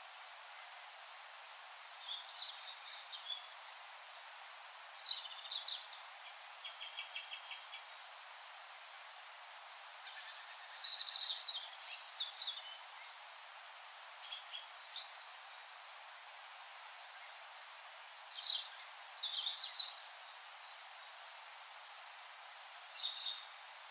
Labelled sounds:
Song Thrush (Turdus philomelos)
- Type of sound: song